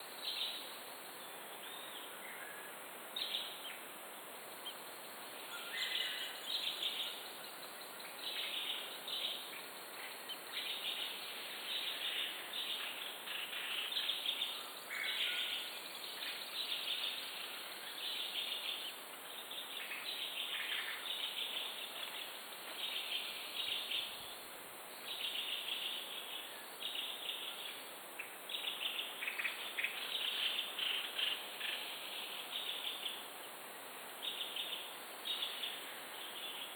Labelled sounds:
Bar-throated Apalis (Apalis thoracica)
- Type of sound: song
- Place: Dibililo camp, Mafwemiro forest, Mpwapwa, Dodoma Region, Tanzania
- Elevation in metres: 1972
- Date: 2019-06-07 07:53